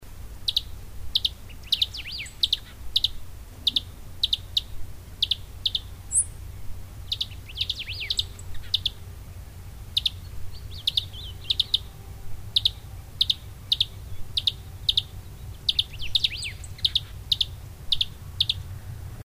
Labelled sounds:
Many-colored Chaco Finch (Saltatricula multicolor)
- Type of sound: call
- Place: Aeropuerto de la ciudad de Catamarca, Catamarca, Argentina
- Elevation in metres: 200
- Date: 2012-04-25